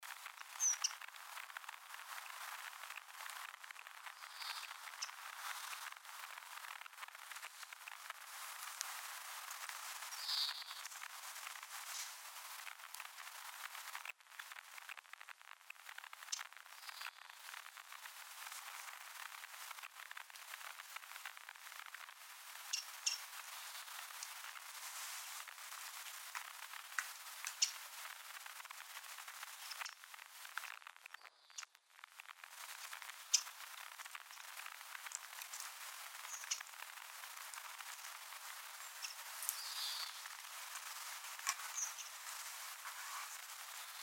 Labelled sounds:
Mediterranean Flycatcher (Muscicapa tyrrhenica)
- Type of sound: call
- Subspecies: balearica
- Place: Palma, Illes Balears, Illes Balears, Spain
- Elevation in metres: 10
- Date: 2016-04-25 12:00